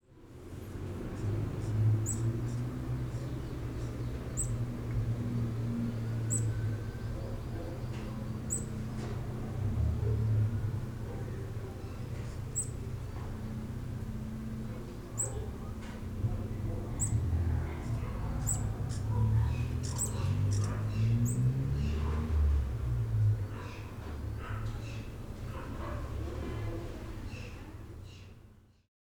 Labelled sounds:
Berylline Hummingbird (Saucerottia beryllina)
- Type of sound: begging call, call
- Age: juvenile
- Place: Tlalpan (near Ciudad de México), Ciudad de México, Mexico
- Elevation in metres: 2500
- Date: 2016-09-06 03:30
- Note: Use Microphone Parabolic 23 inches Ornitronik and recorder Tascam DR-40